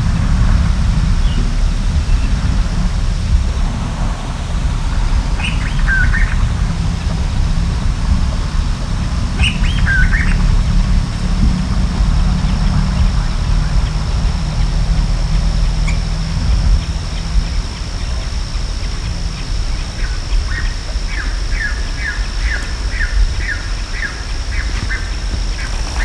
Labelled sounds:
Double-banded Sandgrouse (Pterocles bicinctus)
- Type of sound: call